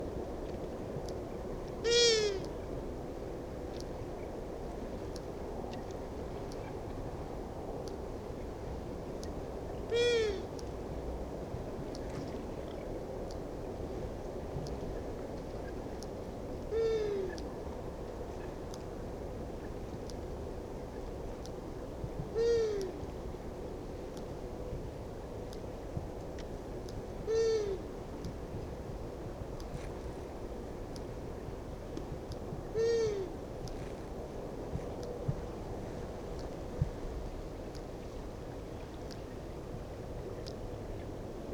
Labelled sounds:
Long-eared Owl (Asio otus)
- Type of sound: song
- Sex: female
- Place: Villepreux, Yvelines, Île-de-France, France
- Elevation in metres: 80
- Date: 2020-04-01 02:30